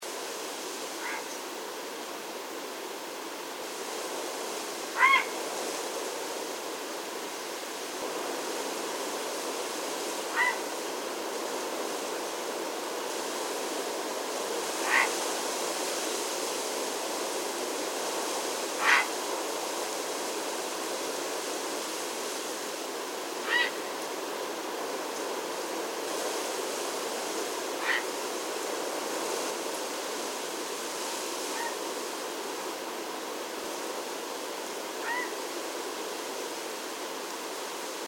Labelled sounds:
Grey Heron (Ardea cinerea)
- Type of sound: nocturnal flight call
- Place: Great Britain (near Hexham), Northumberland, England, United Kingdom
- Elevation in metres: 150
- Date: 2022-03-14 01:00
- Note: Nocmig from garden. Telinga. 500 hz hpf. I have deleted some gaps between the calls - were at intervals more like 8-10 seconds. Edit - see discussion - Grey heron